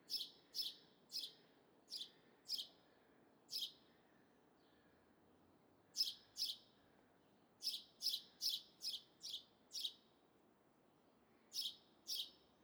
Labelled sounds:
House Sparrow (Passer domesticus)
- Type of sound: song
- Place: Berlin-Kreuzberg, Mariannenplatz, Germany
- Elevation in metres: 40
- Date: 2023-06-08 06:21